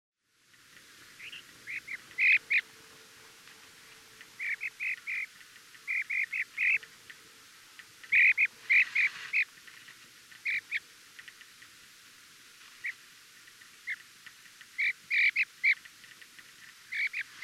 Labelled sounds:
Spike-heeled Lark (Chersomanes albofasciata)
- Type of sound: call
- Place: Brandvlei area, Northern Cape, South Africa
- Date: 2017-09-20 11:00